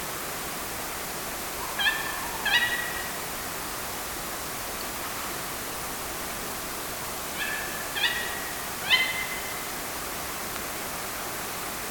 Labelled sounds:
Tawny Owl (Strix aluco)
- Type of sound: call
- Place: Aspudden, Sweden
- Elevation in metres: 40
- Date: 2020-01-18 16:56
- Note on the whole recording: Heard in conjuction with intense Strix aluco song and calls, but that doesn't necessarily mean that's what it is. At least unusual for Strix aluco